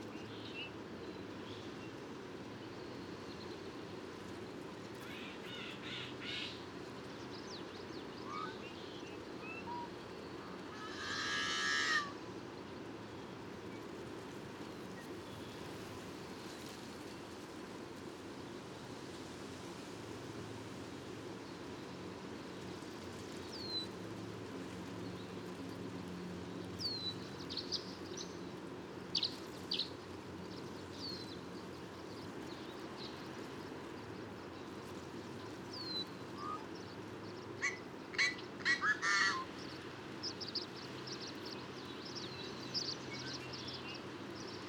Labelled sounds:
Yellow-headed Blackbird (Xanthocephalus xanthocephalus)